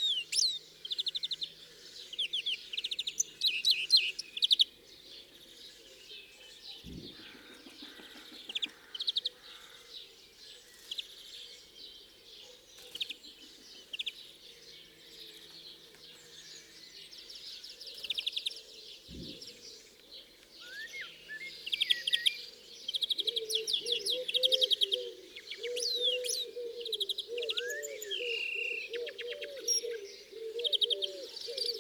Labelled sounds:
European Greenfinch (Chloris chloris)